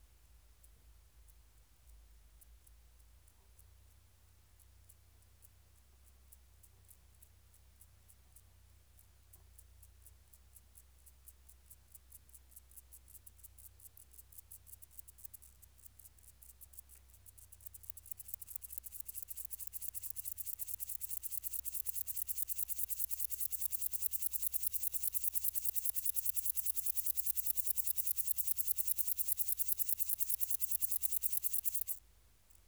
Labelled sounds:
Chorthippus apricarius
- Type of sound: courtship song